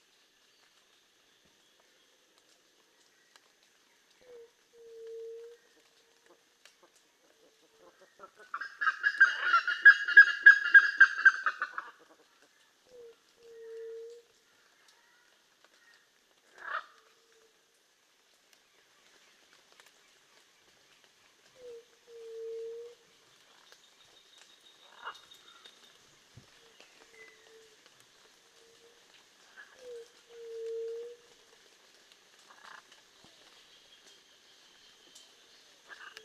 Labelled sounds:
Plumbeous Ibis (Theristicus caerulescens)